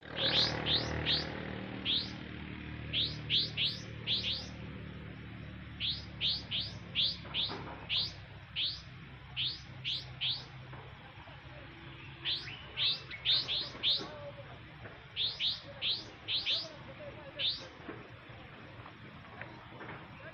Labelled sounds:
Baglafecht Weaver (Ploceus baglafecht)
- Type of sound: call
- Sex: female, male
- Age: adult
- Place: Tarakea, Rombo, Kilimanjaro Region, Tanzania
- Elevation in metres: 1600
- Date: 2021-02-15 18:20
- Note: calling near the nest